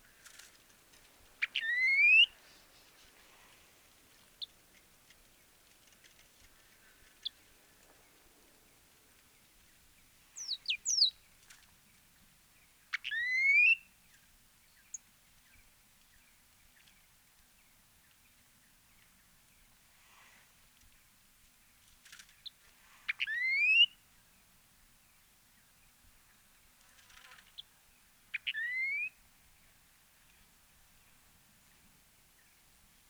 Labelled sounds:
Somali Bunting (Emberiza poliopleura)